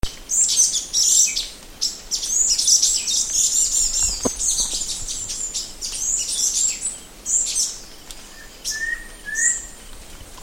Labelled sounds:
Yellow-breasted Antpitta (Grallaria flavotincta)
- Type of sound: call
- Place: Dabeiba, Antioquia, Colombia
- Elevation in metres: 1000
- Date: 2010-03-13 08:00